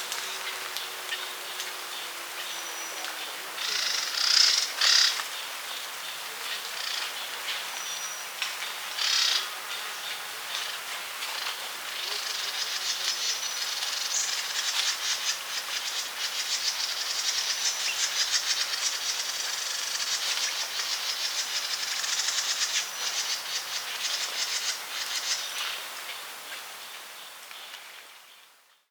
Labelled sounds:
Pin-striped Tit-Babbler (Mixornis gularis)
- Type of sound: call